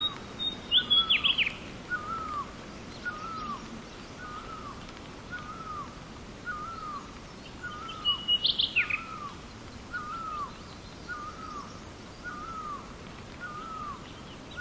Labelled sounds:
Grey-bellied Tesia (Tesia cyaniventer)
- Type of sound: song
- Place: Sapa Botanical Gardens, Vietnam
- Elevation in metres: 1600
- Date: 2009-04-06 08:00